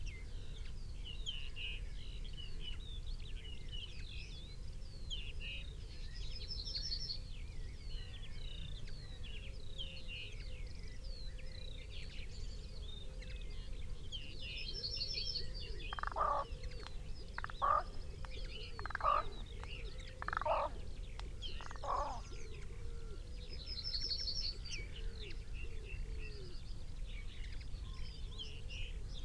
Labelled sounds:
Carrion Crow (Corvus corone)